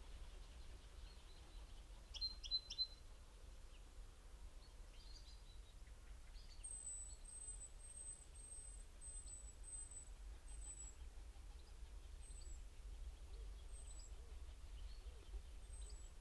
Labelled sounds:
Great Tit (Parus major)
- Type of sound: call